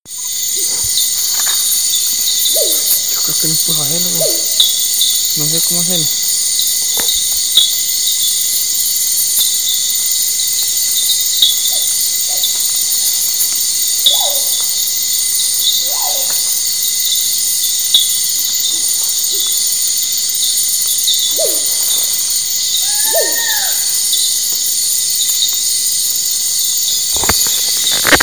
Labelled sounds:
Mottled Owl (Strix virgata)
- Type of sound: call
- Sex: male
- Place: Near Lake Arenal, Alajuela, Costa Rica
- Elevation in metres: 600
- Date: 2017-09-15 18:30